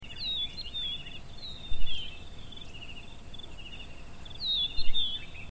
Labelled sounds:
Rufous-naped Lark (Mirafra africana)
- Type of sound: song
- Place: Ezemvelo NR, South Africa
- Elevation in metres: 800
- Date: 2008-12-06 09:00